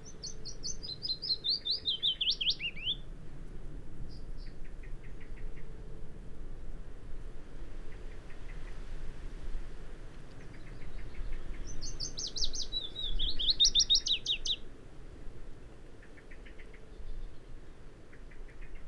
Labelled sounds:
Willow Warbler (Phylloscopus trochilus)
- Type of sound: song